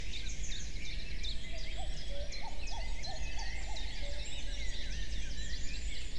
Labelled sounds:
Common Cuckoo (Cuculus canorus)
- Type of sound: song
- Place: Bishops Wood, near Chipnall, Shropshire/Staffordshire, England, United Kingdom
- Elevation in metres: 140
- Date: 2020-05-28 04:00